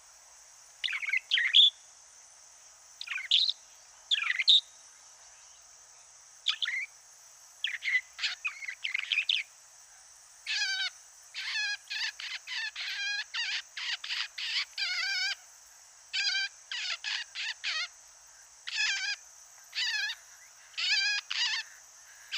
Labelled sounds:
Loggerhead Shrike (Lanius ludovicianus)
- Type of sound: song